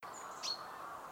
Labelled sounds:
Common Chaffinch (Fringilla coelebs)
- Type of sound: call
- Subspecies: coelebs
- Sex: female
- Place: Oudewater, Oudewater, Utrecht, Netherlands
- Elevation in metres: 0
- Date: 2019-10-20 10:15